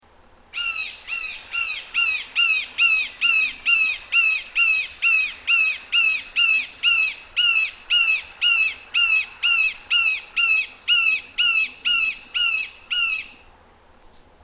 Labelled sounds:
Rufous-winged Woodpecker (Piculus simplex)
- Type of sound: call
- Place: Quebrada Gonzalez, Braulio Carrillo NP, Limon, Costa Rica
- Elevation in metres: 450
- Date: 2011-02-10 09:30
- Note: in response to playback of XC71544